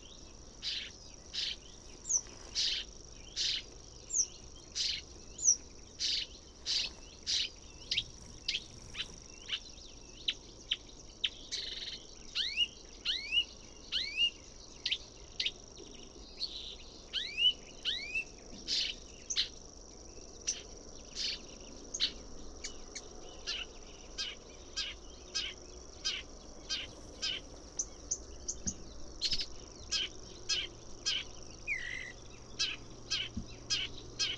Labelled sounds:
Marsh Warbler (Acrocephalus palustris)